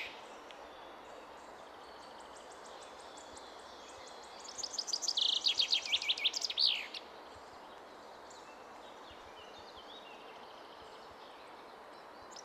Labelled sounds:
Common Chaffinch (Fringilla coelebs)